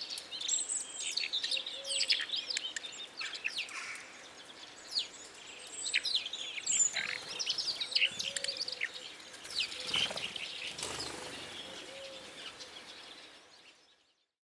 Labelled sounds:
Alpine Accentor (Prunella collaris)